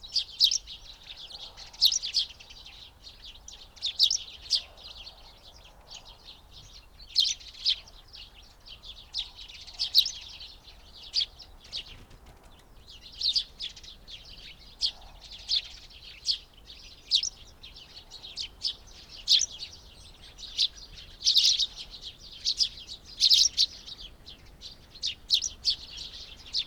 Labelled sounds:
Eurasian Tree Sparrow (Passer montanus)
- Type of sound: call